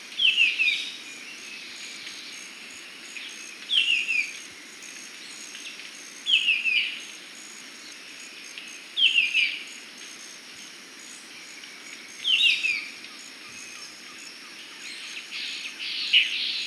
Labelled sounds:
Long-winged Antwren (Myrmotherula longipennis)
- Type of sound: call, song
- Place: Rio Juruena, Parque Nacional do Juruena, Apiacás, Mato Grosso, Brazil
- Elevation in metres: 130
- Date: 2008-03-04 6:15
- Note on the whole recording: DCB 612-10